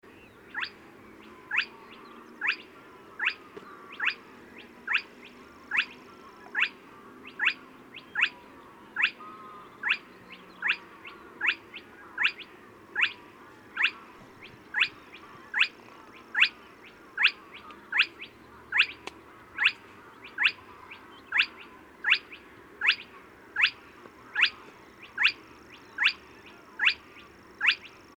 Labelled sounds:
Spotted Crake (Porzana porzana)
- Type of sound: song
- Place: Hjälstaviken, Sweden
- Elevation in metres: 0
- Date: 2022-06-11 23:00